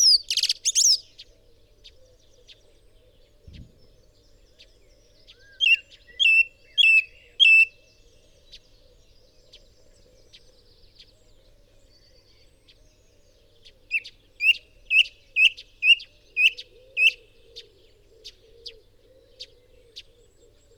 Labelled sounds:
Song Thrush (Turdus philomelos)
- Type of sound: song